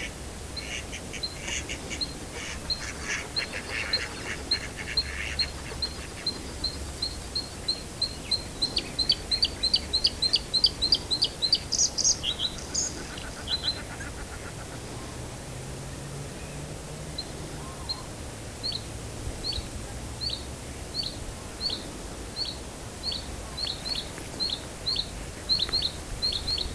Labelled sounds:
Bluethroat (Luscinia svecica)
- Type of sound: song